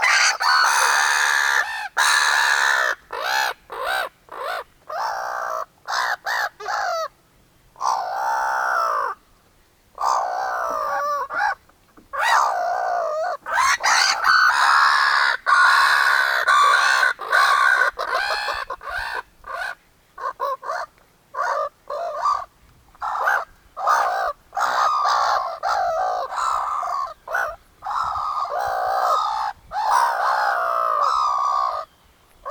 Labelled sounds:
Black-headed Gull (Chroicocephalus ridibundus)